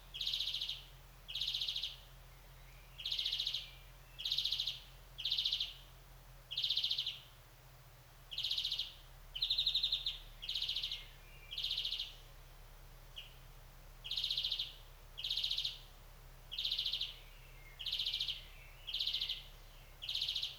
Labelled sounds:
European Greenfinch (Chloris chloris)
- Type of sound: song